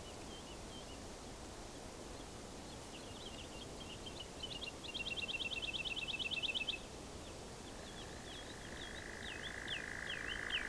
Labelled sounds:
European Nightjar (Caprimulgus europaeus)
- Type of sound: song